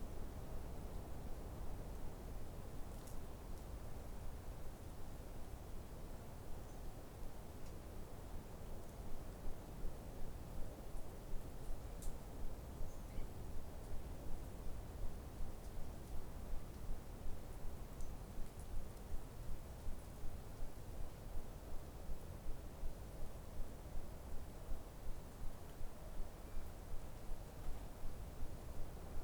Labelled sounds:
Chatham Snipe (Coenocorypha pusilla)